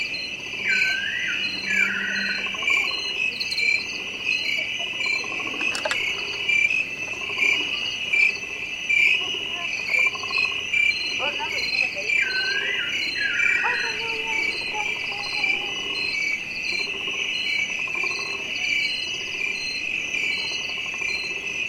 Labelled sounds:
Black-shouldered Nightjar (Caprimulgus nigriscapularis)
- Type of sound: song
- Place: Lake Mburo National Park, Uganda
- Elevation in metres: 1300
- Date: 2019-01-15 00:00